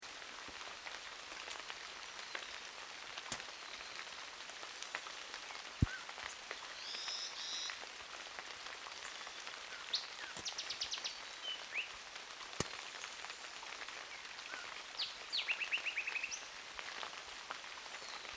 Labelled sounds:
Sinaloa Wren (Thryophilus sinaloa)
- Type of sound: song
- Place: Huachuca Canyon - bridge at 0.2 miles, Cochise County, AZ, United States
- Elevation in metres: 1600
- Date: 2013-09-08 07:17
- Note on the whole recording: Bird began to sing as rain was letting up. Still lots of water dripping from trees and some disturbance from drops hitting mic